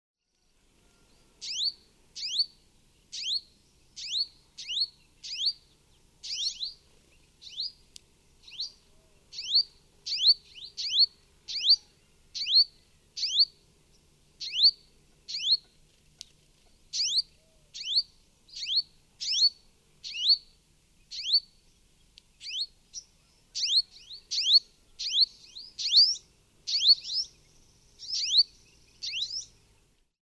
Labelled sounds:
Purple Sunbird (Cinnyris asiaticus)
- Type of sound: call
- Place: Al Hubi, Ad Dakhiliyah ‍Governorate, Oman
- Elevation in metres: 380
- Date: 2023-01-30 08:00